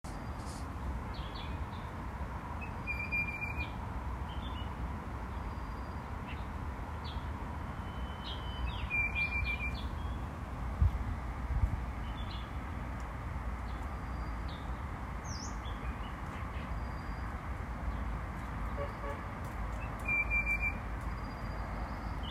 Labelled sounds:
Rufous-capped Babbler (Cyanoderma ruficeps)
- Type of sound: song
- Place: Taohualing, Changsha, Hunan, China
- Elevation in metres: 140
- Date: 2021-04-17 14:41